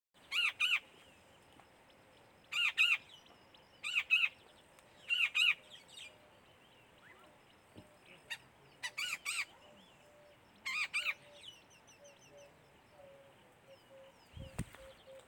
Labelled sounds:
Northern White-crowned Shrike (Eurocephalus ruppelli)
- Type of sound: begging call
- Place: Oliver's camp, Tarangire NP, Tanzania
- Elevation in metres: 1100
- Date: 2020-02-17 08:31
- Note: a chick being presented food by an aldult